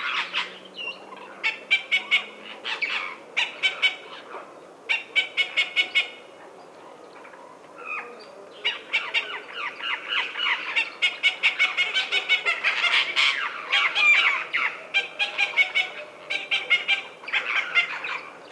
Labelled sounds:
White-fronted Amazon (Amazona albifrons)